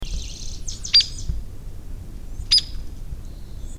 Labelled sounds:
Hairy Woodpecker (Leuconotopicus villosus)
- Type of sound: call
- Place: east Sierra County, California, United States
- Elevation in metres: 2100
- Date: 2014-06-13 07:28
- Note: The common call ('peek' by Pieplow 2017, though I call it a 'squeak' to differentiate from similar Downy call)